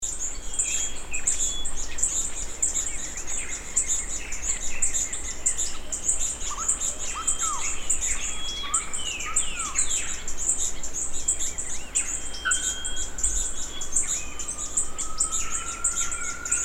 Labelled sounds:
Green-crowned Plovercrest (Stephanoxis lalandi)
- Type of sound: song
- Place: Macaé de Cima, Nova Friburgo, RJ, Brazil
- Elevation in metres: 1300
- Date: 2014-10-04 09:30